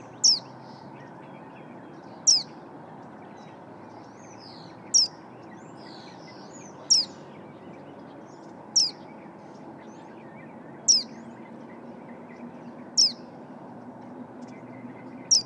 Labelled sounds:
Verdin (Auriparus flaviceps)
- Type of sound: call